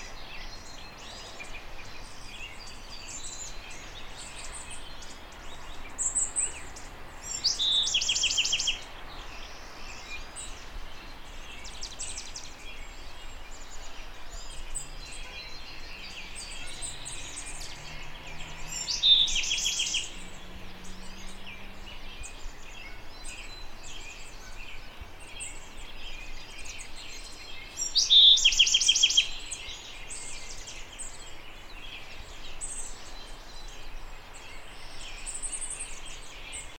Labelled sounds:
Chestnut-backed Chickadee (Poecile rufescens)
- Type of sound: call